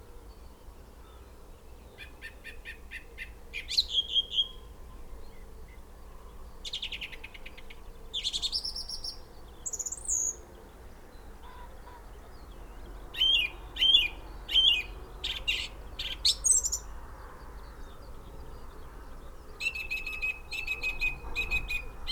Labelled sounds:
Song Thrush (Turdus philomelos)
- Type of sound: song
- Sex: male
- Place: Ryedale District (near Helperthorpe), North Yorkshire, England, United Kingdom
- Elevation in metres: 90
- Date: 2015-03-09 06:30